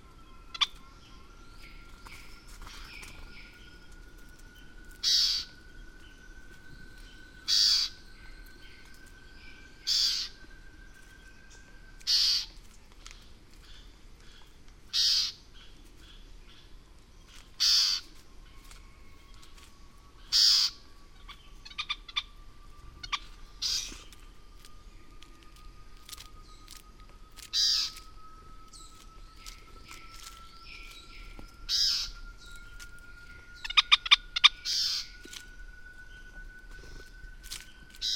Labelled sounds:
Bahia Spinetail (Synallaxis cinerea)